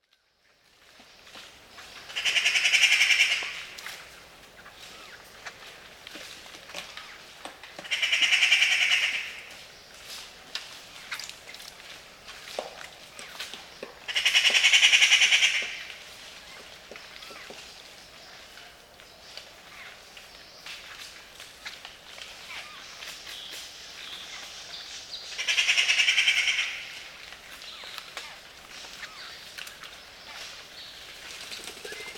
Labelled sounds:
Rufous Treepie (Dendrocitta vagabunda)
- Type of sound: call
- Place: Bardia National Park, Bheri, Mid-Western Region, Nepal
- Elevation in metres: 160
- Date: 2013-01-08 09:30
- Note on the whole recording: Harsh rattle